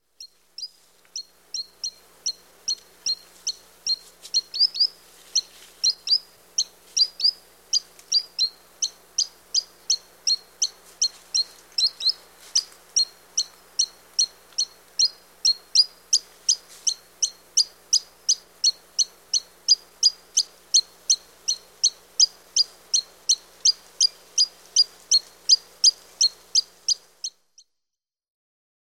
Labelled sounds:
Solitary Sandpiper (Tringa solitaria)
- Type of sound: alarm call
- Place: Cariboo K (near Riske Creek), Cariboo, British Columbia, Canada
- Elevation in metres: 1200
- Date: 1985-07-10 12:30